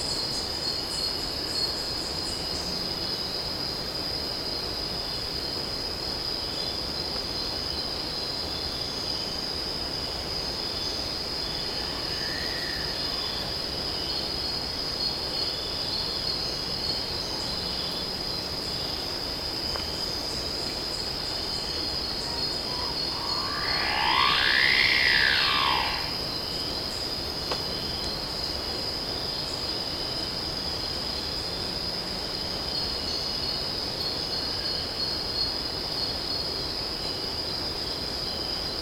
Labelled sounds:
Wattled Guan (Aburria aburri)
- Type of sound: song